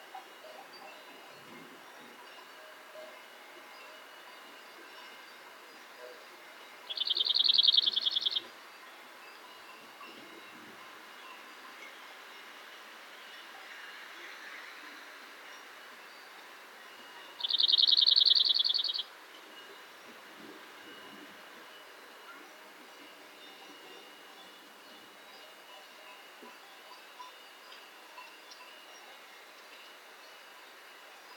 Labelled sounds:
Cirl Bunting (Emberiza cirlus)
- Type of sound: song